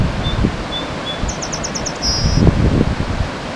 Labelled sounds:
Song Sparrow (Melospiza melodia)
- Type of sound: song
- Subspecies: cleonensis
- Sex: male
- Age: adult
- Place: Bandon, Coos County, Oregon, United States
- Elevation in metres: 30
- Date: 2020-04-21 11:37
- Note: Recorded as video with Nikon D3400 DSLR camera. Converted to mp3 audio and amplified using Audacity. Video was taken near shore, so there is ocean noise in the background